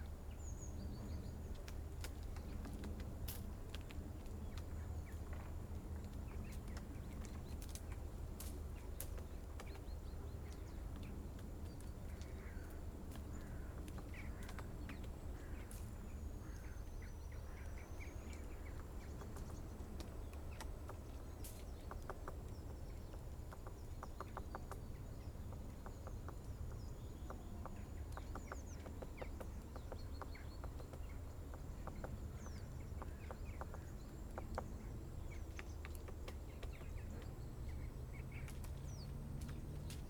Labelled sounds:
White-backed Woodpecker (Dendrocopos leucotos)
- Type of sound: aft knock on willow